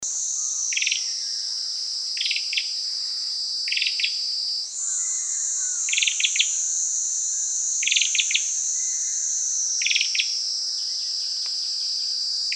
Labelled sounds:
Okinawa Robin (Larvivora namiyei)
- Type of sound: call
- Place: Kunigami, Okinawa, Japan
- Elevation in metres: 200
- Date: 2003-07-16 11:30